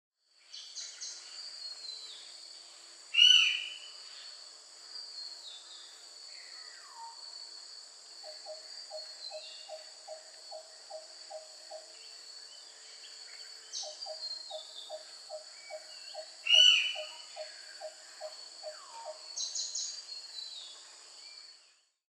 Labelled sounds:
Banded Woodpecker (Chrysophlegma miniaceum)
- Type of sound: call
- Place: Tahan hide. Taman Negara, Pahang, Malaysia
- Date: 2014-06-05 16:30